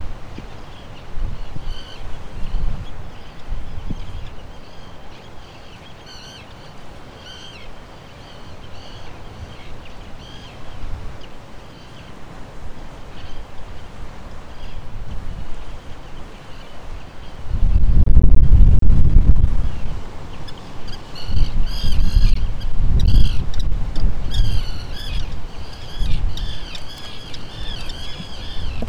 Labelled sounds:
Common Tern (Sterna hirundo)
- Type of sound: call, flight call
- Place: Contendas, Angra do Heroísmo, Azores, Portugal
- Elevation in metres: 20
- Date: 2023-05-03 15:39